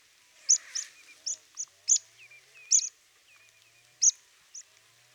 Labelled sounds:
Water Pipit (Anthus spinoletta)
- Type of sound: flight call
- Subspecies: blakistoni
- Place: Tsagaan Burgaasanii Hüryee, Zereg, Khovd, Mongolia
- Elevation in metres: 1100
- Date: 2022-09-02 17:30